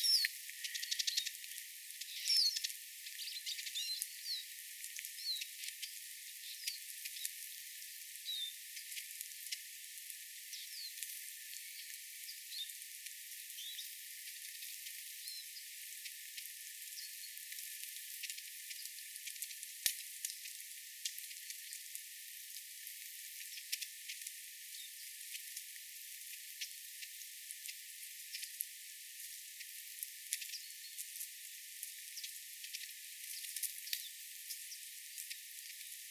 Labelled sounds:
Eurasian Siskin (Spinus spinus)